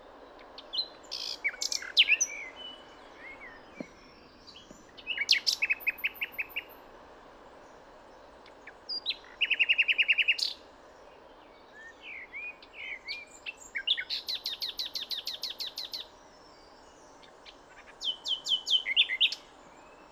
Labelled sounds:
Common Nightingale (Luscinia megarhynchos)
- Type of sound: song
- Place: Ille-sur-Têt, Pyrénées-Orientales, Occitanie, France
- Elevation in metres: 130
- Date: 2017-05-26 10:00